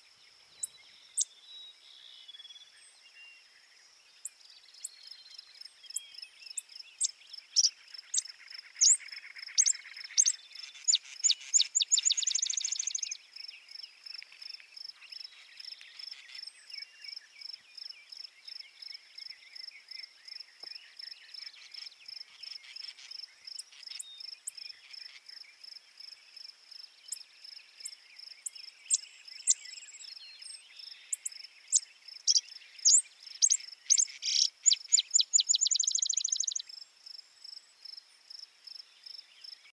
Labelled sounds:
Botteri's Sparrow (Peucaea botterii)
- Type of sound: song